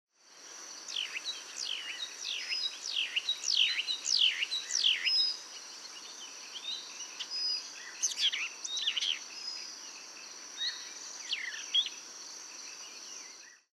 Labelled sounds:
Rufous-bellied Tit (Melaniparus rufiventris)
- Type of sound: song
- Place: Jellis' Farm (Lazy J Ranch), Lusaka, Zambia
- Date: 2017-12-16 06:30
- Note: Cold and windy